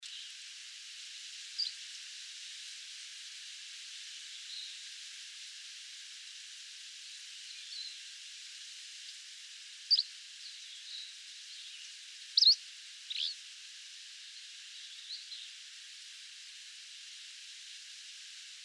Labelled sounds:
American Dusky Flycatcher (Empidonax oberholseri)
- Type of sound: song
- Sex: male
- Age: adult
- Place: Kingston Canyon, Toiyabe Range, Nevada, United States
- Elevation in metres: 2000
- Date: 2018-06-05 17:54
- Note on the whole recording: not seen; singing from inside a 5m willow